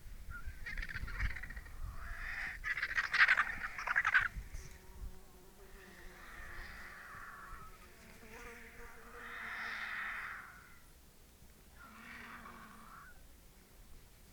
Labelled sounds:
Griffon Vulture (Gyps fulvus)
- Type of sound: call